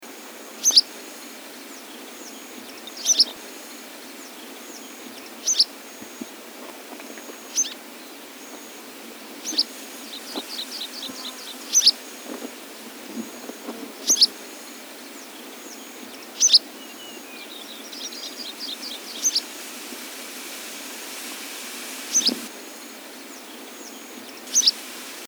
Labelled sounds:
White Wagtail (Motacilla alba)
- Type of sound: call
- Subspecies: leucopsis
- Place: Fujin Hei Yupao National Wetlands Park, Heilongjiang, China
- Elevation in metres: 60
- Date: 2012-07-04 08:20